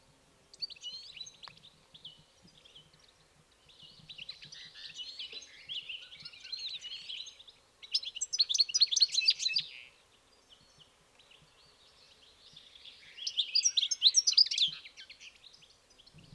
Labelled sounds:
European Goldfinch (Carduelis carduelis)
- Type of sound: song
- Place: Province de Boulemane, Fès-Meknès, Morocco
- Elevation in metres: 1800
- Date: 2019-05-14 07:45